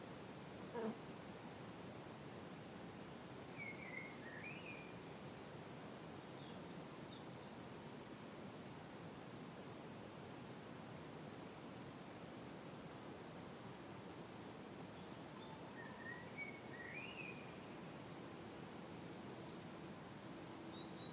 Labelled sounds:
Eurasian Golden Oriole (Oriolus oriolus)
- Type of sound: song
- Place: Bobingen / Schwettinger -in Bayern, Germany
- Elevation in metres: 516
- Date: 2019-06-02 17:30